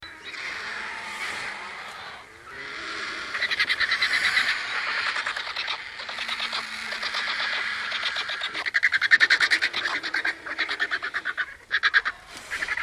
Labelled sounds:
Griffon Vulture (Gyps fulvus)
- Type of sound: call
- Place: Algodres, Figueira de Castelo Rodrigo, Guarda, Portugal
- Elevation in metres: 440
- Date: 2010-01-14 12:00
- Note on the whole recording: Feeding frenzy Normalized -3db